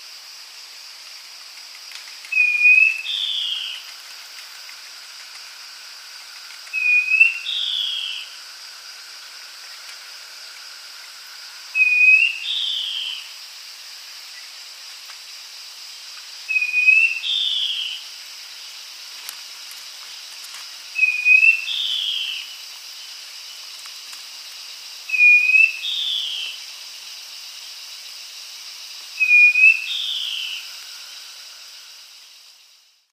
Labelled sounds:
Marbled Wren-Babbler (Turdinus marmoratus)
- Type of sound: song